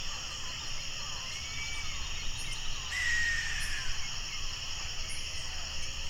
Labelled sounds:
Golden-green Woodpecker (Piculus chrysochloros)
- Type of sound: call
- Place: Sani Lodge, Sucumbíos, Ecuador
- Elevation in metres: 240
- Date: 2022-07-23 09:30